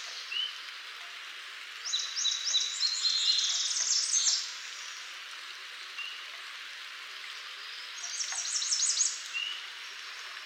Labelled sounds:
Song Sparrow (Melospiza melodia)
- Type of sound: song